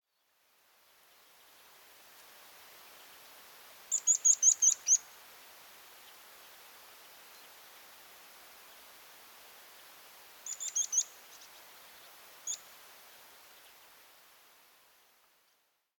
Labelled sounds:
Meadow Pipit (Anthus pratensis)
- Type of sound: call
- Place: Valle del Guadiato (near Villaviciosa de Córdoba), Córdoba, Andalucía, Spain
- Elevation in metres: 320
- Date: 2023-12-21